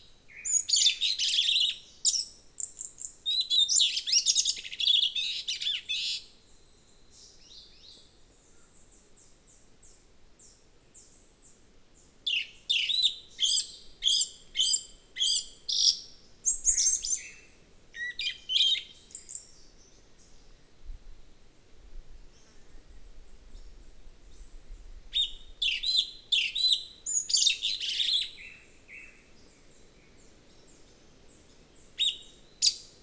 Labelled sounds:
Yellow-legged Thrush (Turdus flavipes)
- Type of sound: song